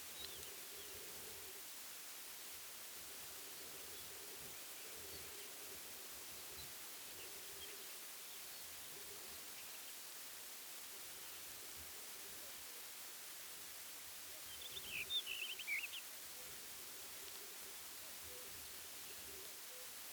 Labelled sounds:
Common Rock Thrush (Monticola saxatilis)